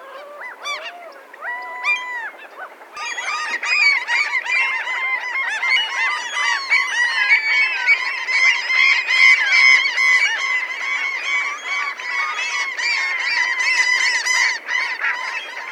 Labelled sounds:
Common Gull (Larus canus)